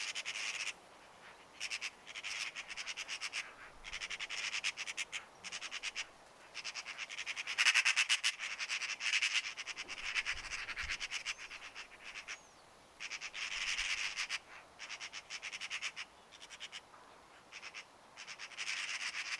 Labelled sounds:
Eurasian Magpie (Pica pica)
- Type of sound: call